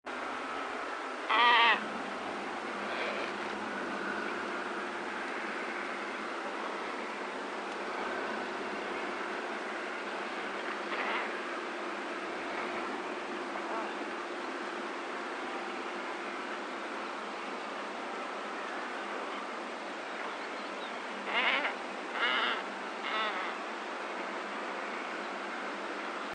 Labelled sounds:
Glossy Ibis (Plegadis falcinellus)
- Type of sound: flight call
- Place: brazo del este, sevilla, andalucía, Spain
- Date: 2015-03-20
- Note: Rice plantations mixed with aerials and natural vegetation. Una zona donde se planta arroz mezclada con canales inundados con algo de vegetación natural y zonas valdías